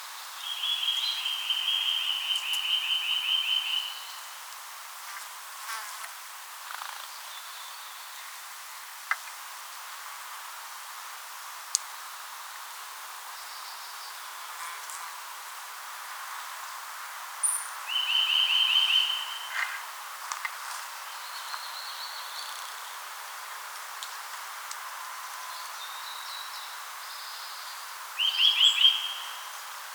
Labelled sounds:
Eurasian Nuthatch (Sitta europaea)
- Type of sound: call
- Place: Baikal Ringing Station, Tankhoy, Irkutsk, Russian Federation
- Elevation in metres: 440
- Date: 2018-05-30 15:44